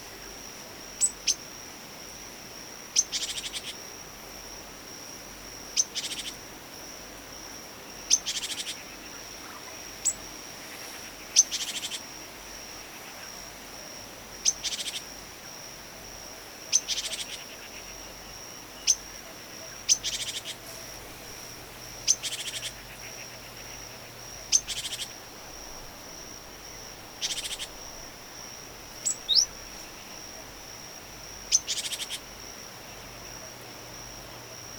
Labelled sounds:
Great Tit (Parus major)
- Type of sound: song